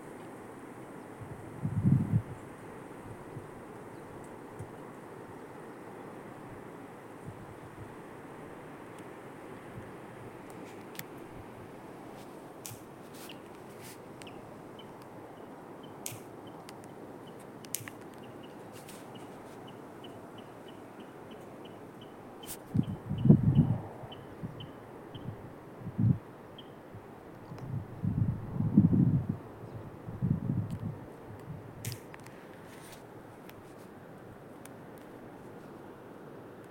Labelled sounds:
Water Rail (Rallus aquaticus)
- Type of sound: call